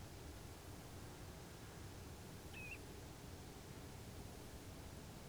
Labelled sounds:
Common Ringed Plover (Charadrius hiaticula)
- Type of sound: call, flight call, nocturnal flight call
- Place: Arrondissement de la Rochelle (near Saint-Xandre), Charente-Maritime, Nouvelle-Aquitaine, France
- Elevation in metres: 20
- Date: 2023-09-30 02:35